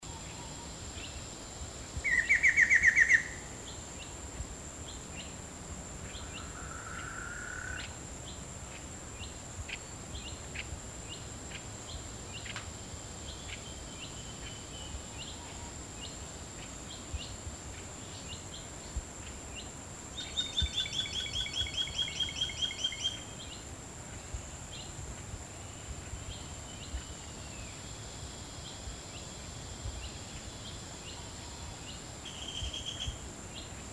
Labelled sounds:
Scarlet-rumped Cacique (Cacicus microrhynchus)
- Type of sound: song
- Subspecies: pacificus
- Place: Pichincha: Río Guaycuyacu, Ecuador
- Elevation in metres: 510
- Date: 2015-02-17 16:50